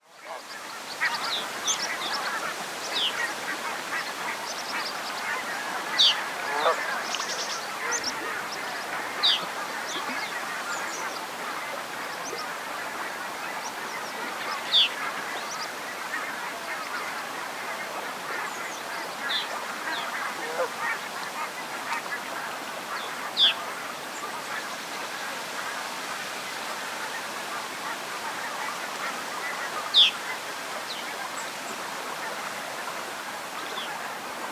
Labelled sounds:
Common Reed Bunting (Emberiza schoeniclus)
- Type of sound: call
- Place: Kallvik, Helsinki, Uusimaa, Finland
- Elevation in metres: 0
- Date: 2020-10-12 08:00
- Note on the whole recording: Soft "bshiy" and high "tsiy" calls. Several birds calling in a reedbed. Sound of sea and reeds in the background